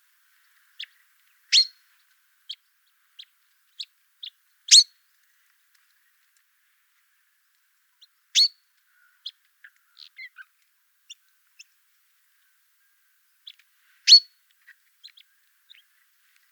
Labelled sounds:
Common Chaffinch (Fringilla coelebs)
- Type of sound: call
- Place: Stribugliano, Grosseto, Tuscany, Italy
- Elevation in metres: 1000
- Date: 2012-11-08 11:00